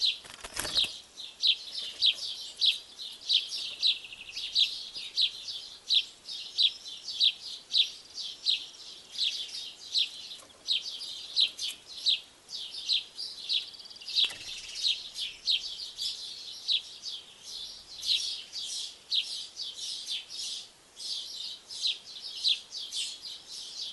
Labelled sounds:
House Sparrow (Passer domesticus)